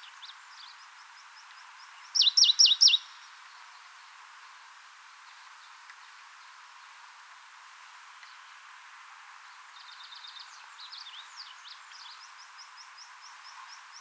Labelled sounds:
Dusky Warbler (Phylloscopus fuscatus)
- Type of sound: song